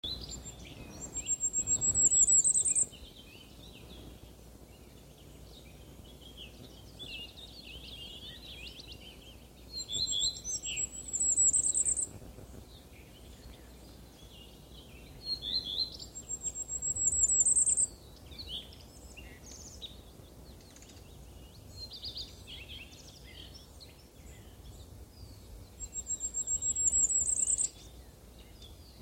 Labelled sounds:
Common Firecrest (Regulus ignicapilla)
- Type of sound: song
- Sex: male
- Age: adult
- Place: Norrslyta, Köping Municipality, Västmanlands län, Sweden
- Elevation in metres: 60
- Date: 2023-05-11 11:00